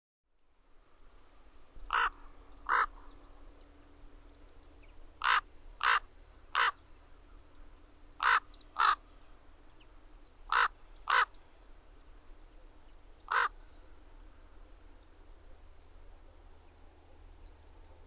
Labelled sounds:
Northern Raven (Corvus corax)
- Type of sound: call, flight call
- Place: Gmina Dzierzgowo, nidzicki, warmińsko-mazurskie, Poland
- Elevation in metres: 130
- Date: 2019-10-20 08:30
- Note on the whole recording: Birds near the carrion of the wild boar